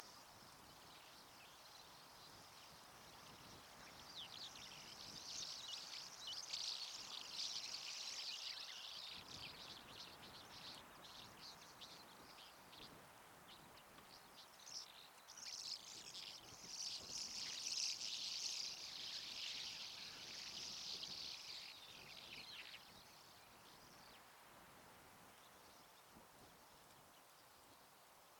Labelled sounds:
Calandra Lark (Melanocorypha calandra)
- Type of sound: call, flight call
- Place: Tyulenovo, Shabla, Dobrich, Bulgaria
- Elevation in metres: 20
- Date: 2018-02-08 10:00